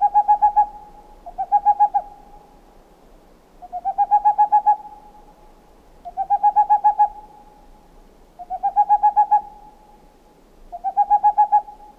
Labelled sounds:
Boreal Owl (Aegolius funereus)
- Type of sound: song